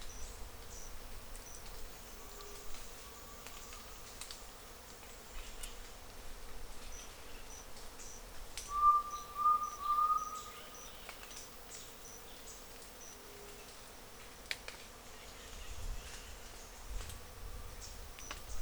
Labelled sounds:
Undulated Tinamou (Crypturellus undulatus)
- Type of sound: song